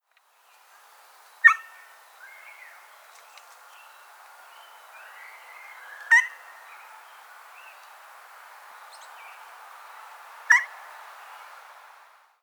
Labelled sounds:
Moustached Turca (Pteroptochos megapodius)
- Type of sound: call, austral thrush
- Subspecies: megapodius
- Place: Laguna Aculeo -- G-530, Chile
- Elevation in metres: 360
- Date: 2016-12-26 17:00